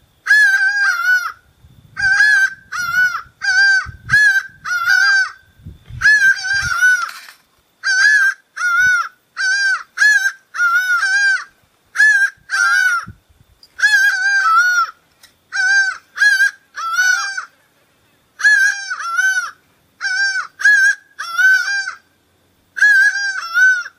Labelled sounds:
Laughing Falcon (Herpetotheres cachinnans)
- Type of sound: song